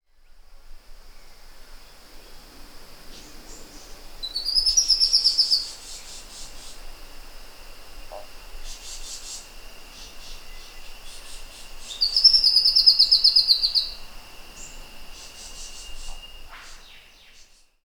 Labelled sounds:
Rufous Scrubbird (Atrichornis rufescens)
- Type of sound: song
- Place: Lamington National Park (near O'reilly), Queensland, Australia
- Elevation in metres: 900
- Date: 2012-12-20 08:30